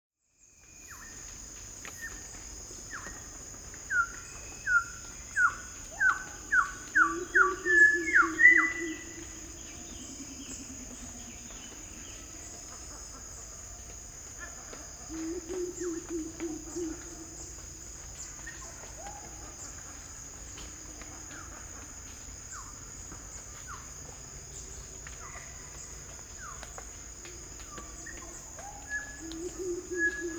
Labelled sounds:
Black-chinned Whistler (Pachycephala mentalis)
- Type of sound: song
- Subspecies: mentalis
- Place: Weda, Central Halmahera, North Maluku, Indonesia
- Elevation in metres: 80
- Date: 2019-09-01 07:00